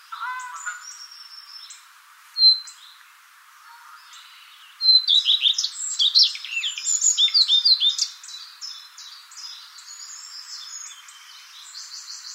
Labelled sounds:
Common Redstart (Phoenicurus phoenicurus)
- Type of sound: song